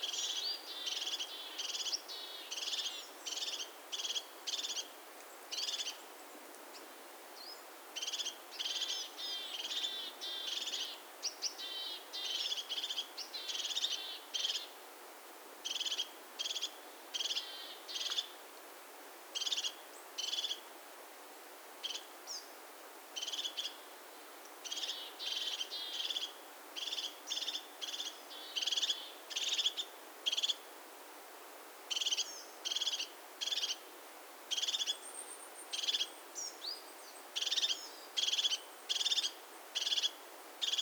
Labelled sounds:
European Crested Tit (Lophophanes cristatus)